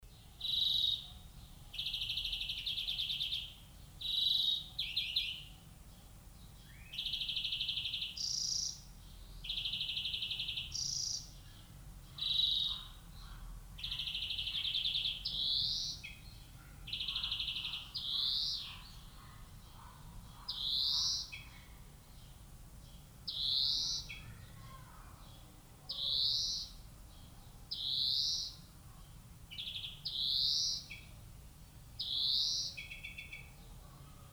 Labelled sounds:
European Greenfinch (Chloris chloris)
- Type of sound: song
- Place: Córdoba, Córdoba, Andalucía, Spain
- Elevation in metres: 110
- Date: 2018-04-28